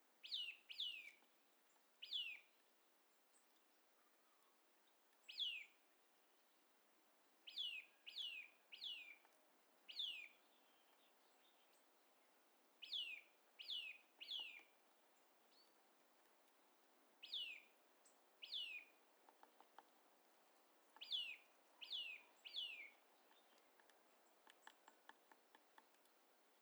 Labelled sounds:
Eurasian Nuthatch (Sitta europaea)